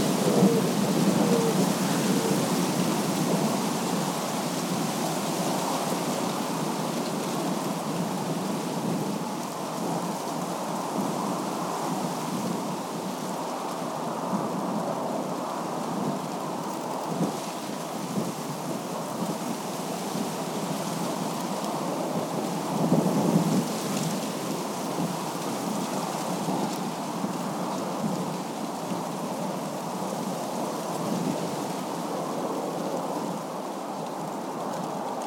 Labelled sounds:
Lesser Roadrunner (Geococcyx velox)
- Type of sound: song